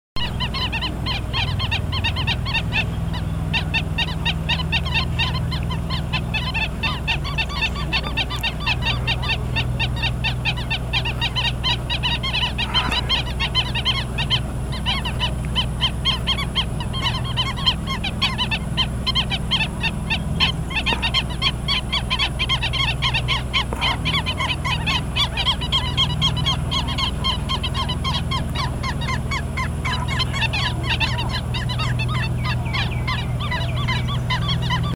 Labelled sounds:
Black-winged Stilt (Himantopus himantopus)
- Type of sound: call
- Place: Ampampamena, Diana, Antsiranana Province, Madagascar
- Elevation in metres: 10
- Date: 2020-12-08 8:20